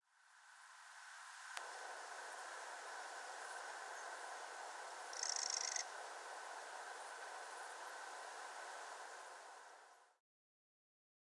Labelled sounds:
Mistle Thrush (Turdus viscivorus)
- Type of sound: nocturnal flight call
- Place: Landsort, Nynäshamn Municipality, Stockholms län, Sweden
- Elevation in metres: 10
- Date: 2021-10-08 04:00